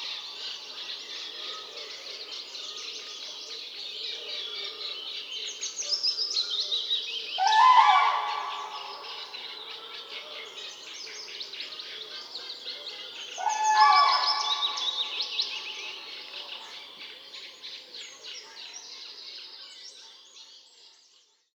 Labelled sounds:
Common Crane (Grus grus)
- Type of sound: call